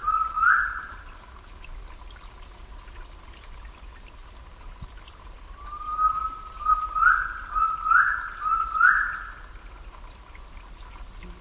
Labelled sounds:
Hill Partridge (Arborophila torqueola)
- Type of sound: song